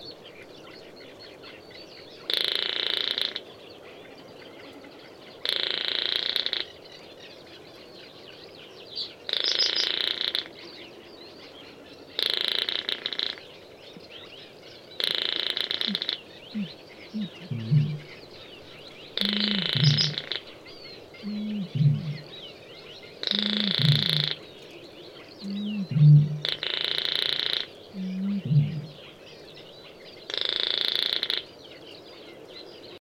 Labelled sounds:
Baillon's Crake (Zapornia pusilla)
- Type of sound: song